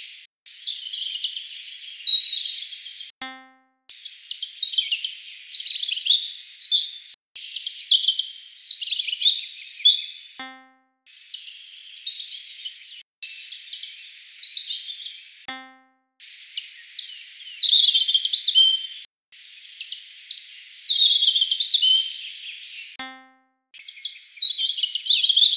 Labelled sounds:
European Robin (Erithacus rubecula)
- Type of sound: song